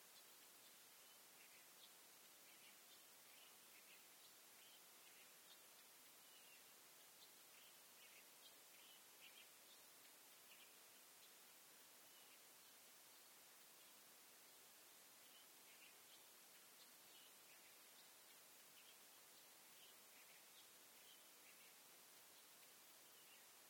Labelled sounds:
Anteater Chat (Myrmecocichla aethiops)
- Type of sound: song
- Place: Enashipai, Karagita, Nakuru County, Kenya
- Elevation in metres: 1900
- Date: 2015-10-16 17:30